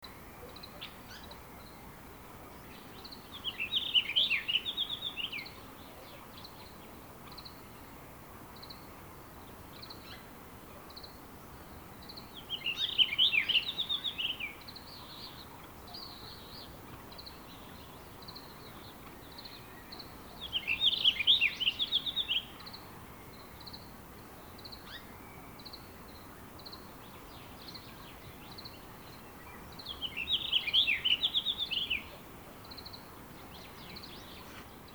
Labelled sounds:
Blue Rock Thrush (Monticola solitarius)
- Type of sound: song
- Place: Tata, Guelmim-Es Semara, Morocco
- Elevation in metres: 460
- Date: 2000-03-03 18:00